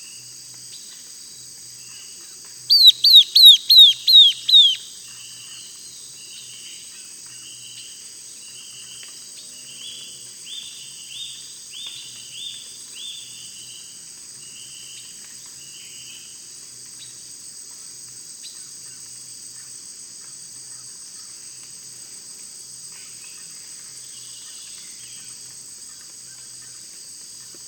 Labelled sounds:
Dusky-capped Woodcreeper (Lepidocolaptes fuscicapillus)
- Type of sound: Song